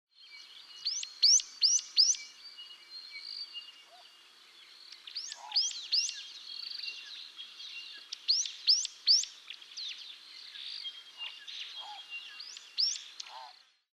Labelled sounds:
Wailing Cisticola (Cisticola lais)
- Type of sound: call
- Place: Area around Manyenjere forest, Nyika NP, Zambia
- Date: 2017-12-10 09:30